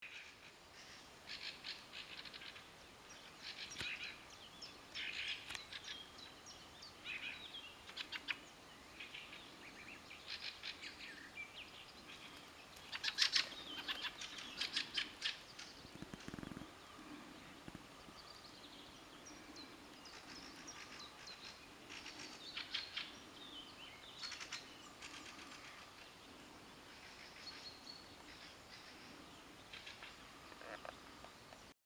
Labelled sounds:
Fieldfare (Turdus pilaris)
- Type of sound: song
- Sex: male
- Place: Toky, Pidvolochys'kyi district, Ternopil's'ka oblast, Ukraine
- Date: 2019-04-29 12:25